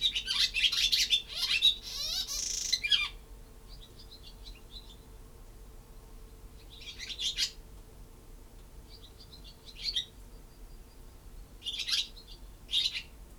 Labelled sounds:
Barn Swallow (Hirundo rustica)
- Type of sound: call